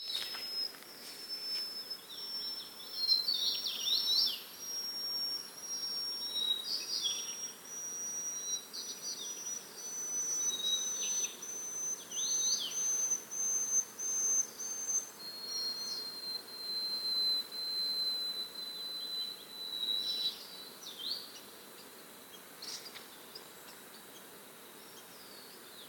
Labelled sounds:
Yellow-bellied Bush Warbler (Horornis acanthizoides)
- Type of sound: song
- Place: Yushan, Taiwan
- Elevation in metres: 3000
- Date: 2020-05-26 11:30